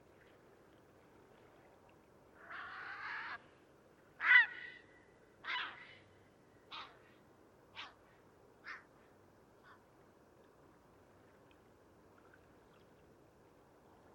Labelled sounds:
Grey Heron (Ardea cinerea)
- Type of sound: nocturnal flight call
- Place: Saleen Creek, County Cork, Ireland
- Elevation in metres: 0
- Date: 2023-01-01 00:00